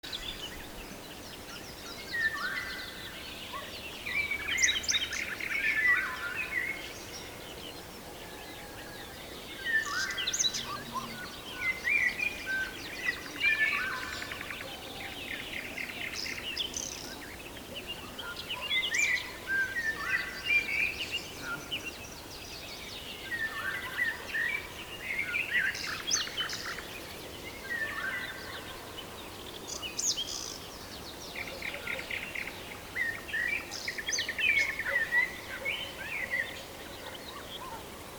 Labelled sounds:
Eurasian Golden Oriole (Oriolus oriolus)
- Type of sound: song
- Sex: male
- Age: adult
- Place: Embulatovo, Buinsky District, Republic of Tatarstan, Russian Federation
- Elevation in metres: 90
- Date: 2023-06-17 05:00